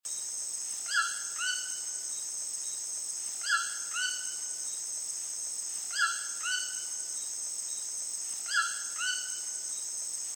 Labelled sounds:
White-throated Toucan (Ramphastos tucanus)
- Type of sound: song
- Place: Caño Lagunilla - Morelia, Caquetá, Colombia
- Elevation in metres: 240
- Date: 2021-01-11 13:00
- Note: Vegetacion adyacente a caño